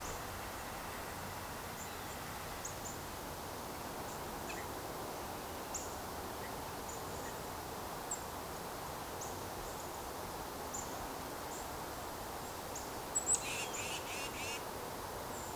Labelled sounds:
Tufted Titmouse (Baeolophus bicolor)
- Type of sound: call
- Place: Tredyffrin Township (near Wayne), Chester County, Pennsylvania, United States
- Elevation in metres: 50
- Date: 2017-01-18 09:59